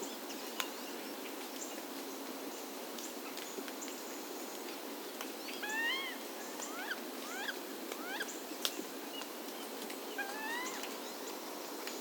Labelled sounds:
Wood Duck (Aix sponsa)